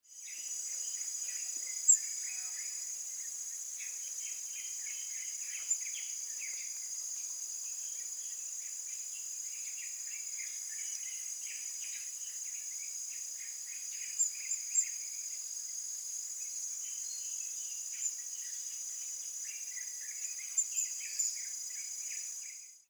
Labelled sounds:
Dusky Crimsonwing (Cryptospiza jacksoni)
- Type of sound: call
- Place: Mubwindi trail, Ruhija, Bwindi Impenetrable Forest, Uganda
- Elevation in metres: 2200
- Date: 2015-02-27 11:13
- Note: One individual featured in XC239255. Habitat: swamp, primary montane forest